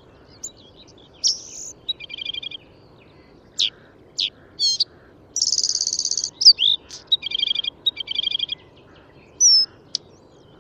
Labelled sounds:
Bluethroat (Luscinia svecica)
- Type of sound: song